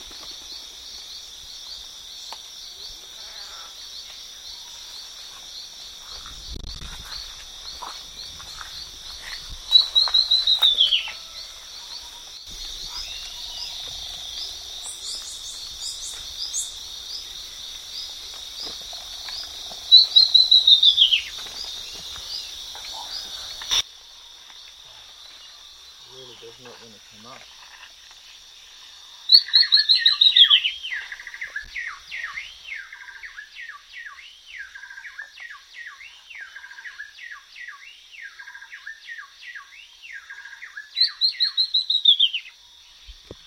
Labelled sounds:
Southern Chestnut-tailed Antbird (Sciaphylax hemimelaena)
- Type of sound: song